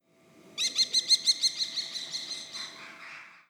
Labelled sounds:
Common Kestrel (Falco tinnunculus)
- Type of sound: flight call
- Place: Cordes-sur-Ciel, Tarn, Occitanie, France
- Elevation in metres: 280
- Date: 2021-04-07 20:45
- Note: High-pass filtered (500Hz, 6dB). d100 + em172